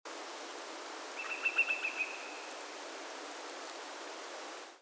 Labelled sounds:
Eurasian Whimbrel (Numenius phaeopus)
- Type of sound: nocturnal flight call
- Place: Ireland, Kingscourt, County Cavan
- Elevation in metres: 60
- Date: 2021-05-09 03:00
- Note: *High Pass Filter. *Flyover. 3.00AM. Dun A Rí Forest Park, Kingscourt, Co.Cavan. Bird flying relatively close to forest canopy